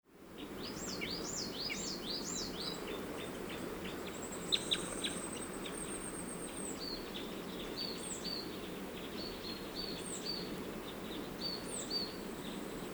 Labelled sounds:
Red Crossbill (Loxia curvirostra)
- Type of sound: call, flight call
- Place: Crossley's Plantation, West Yorkshire, England, United Kingdom
- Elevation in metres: 380
- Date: 2021-02-26 09:57